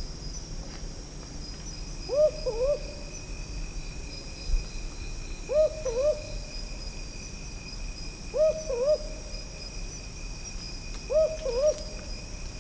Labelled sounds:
Timor Boobook (Ninox fusca)
- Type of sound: song